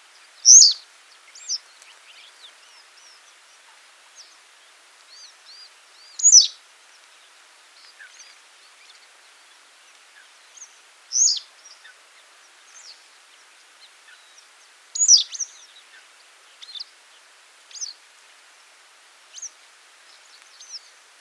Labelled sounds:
Citrine Wagtail (Motacilla citreola)
- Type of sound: song